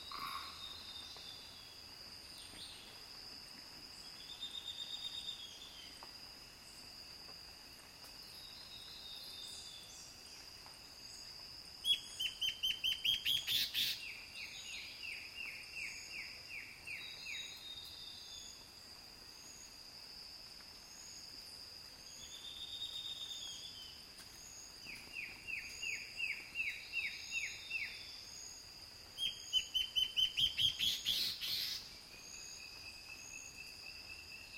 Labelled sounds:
Guianan Warbling Antbird (Hypocnemis cantator)
- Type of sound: song